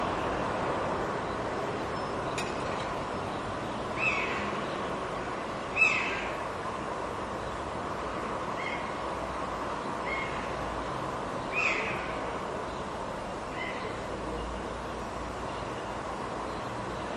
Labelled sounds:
Eurasian Jay (Garrulus glandarius)
- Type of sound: imitation
- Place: T.Vladimirescu (near Cluj-Napoca), Municipiul Cluj - Napoca, Județul Cluj, Romania
- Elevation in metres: 360
- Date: 2020-03-19 11:00